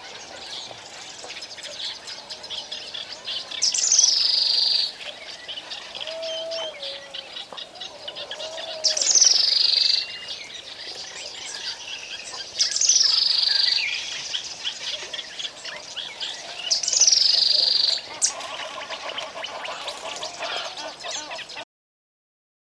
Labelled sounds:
Namaqua Warbler (Phragmacia substriata)
- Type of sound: song